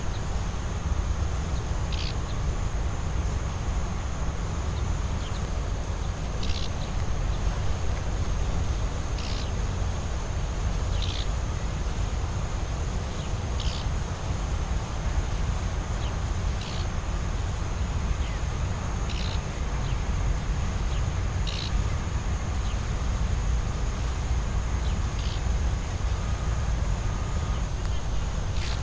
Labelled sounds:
Eurasian Reed Warbler (Acrocephalus scirpaceus)
- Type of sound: call
- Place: Tarragonès (near Vilaseca), Tarragona, Cataluña, Spain
- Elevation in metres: 20
- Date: 2020-07-20 09:00